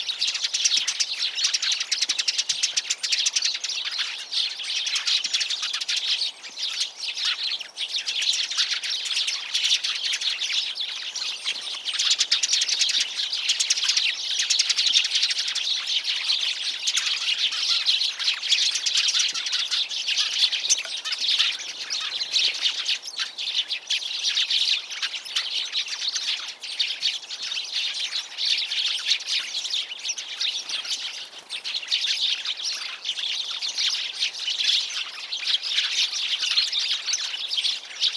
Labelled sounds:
Eurasian Tree Sparrow (Passer montanus)
- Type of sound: call